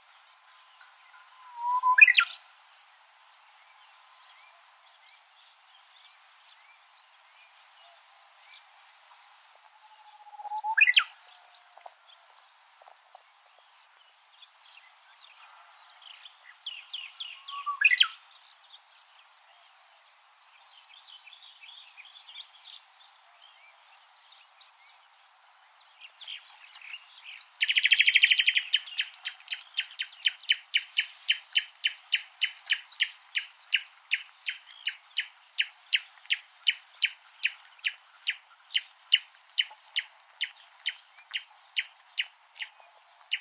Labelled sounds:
Manchurian Bush Warbler (Horornis canturians)